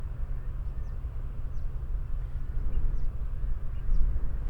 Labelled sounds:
Citrine Wagtail (Motacilla citreola)